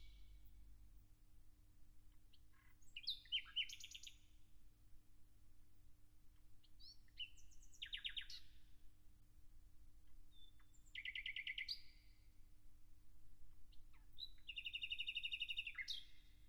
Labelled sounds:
Common Nightingale (Luscinia megarhynchos)
- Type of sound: song